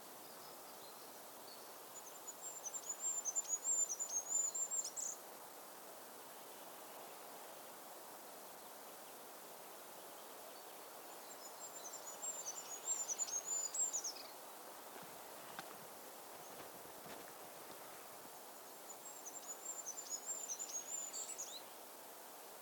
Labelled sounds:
Goldcrest (Regulus regulus)
- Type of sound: song
- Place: Sala, Västmanlands län, Sweden
- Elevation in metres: 80
- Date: 2017-04-20 06:30
- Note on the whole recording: Amplification + High pass filter 250hz 12dB ME66 with TASCAM DR05